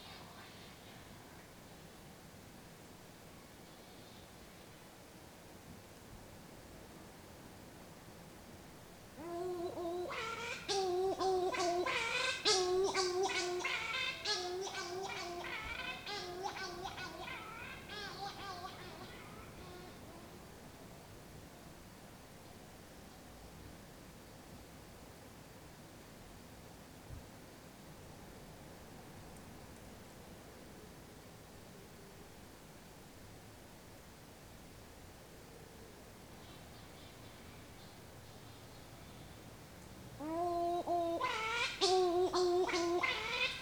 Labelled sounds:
Cory's Shearwater (Calonectris borealis)
- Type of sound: song